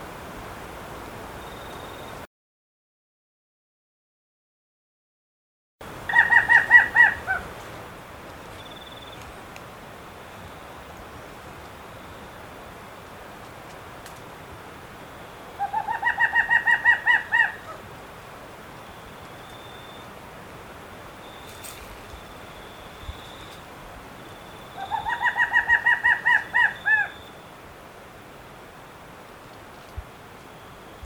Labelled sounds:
Koepcke's Screech Owl (Megascops koepckeae)
- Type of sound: song